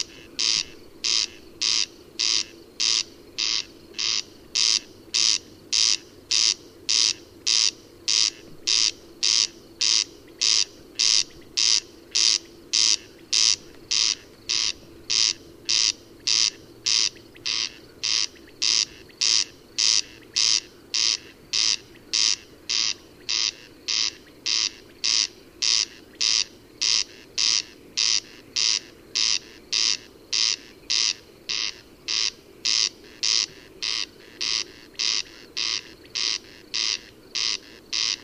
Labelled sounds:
Corn Crake (Crex crex)
- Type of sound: song